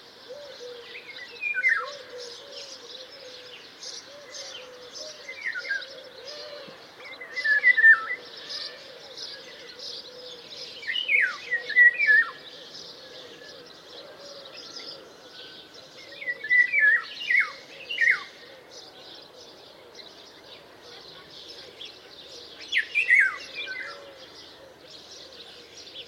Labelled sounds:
Eurasian Golden Oriole (Oriolus oriolus)
- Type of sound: song